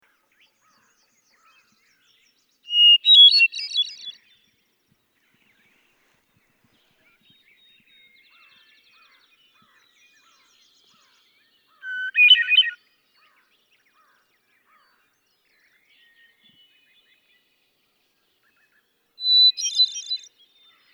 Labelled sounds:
Hermit Thrush (Catharus guttatus)
- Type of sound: song
- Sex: male
- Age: adult
- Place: Goose Creek Rd, Grayling, Crawford County, Michigan, United States
- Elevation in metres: 360
- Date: 2021-05-30 05:47
- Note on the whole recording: Singing from the same perch approximately 8m above ground in a jack pine until it flew to the west